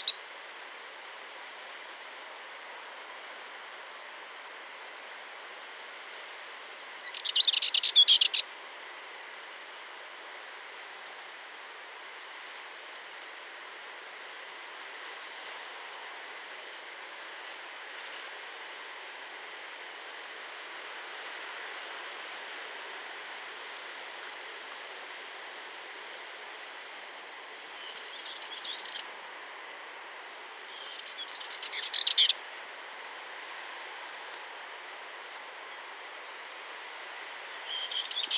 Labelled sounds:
Dartford Warbler (Curruca undata)
- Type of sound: song